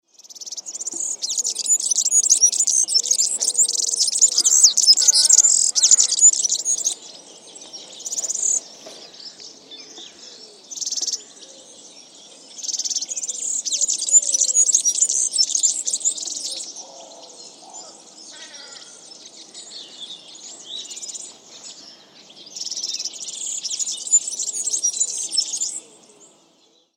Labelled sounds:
European Serin (Serinus serinus)
- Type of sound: call, song
- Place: As Raposeiras, San Cristobo de Lema, Carballo, Galicia, Spain
- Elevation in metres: 20
- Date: 2022-05-16 09:00